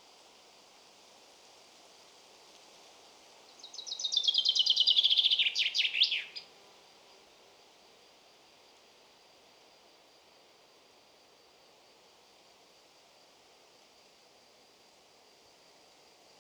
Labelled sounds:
Common Chaffinch (Fringilla coelebs)
- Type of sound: song